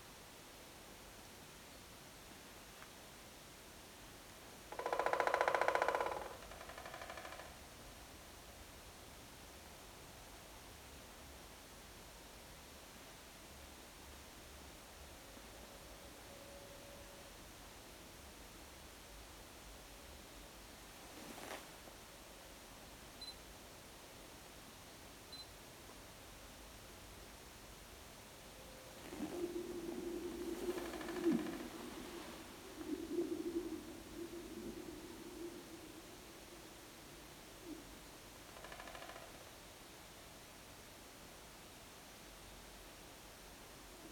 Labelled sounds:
Eurasian Three-toed Woodpecker (Picoides tridactylus)
- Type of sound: drumming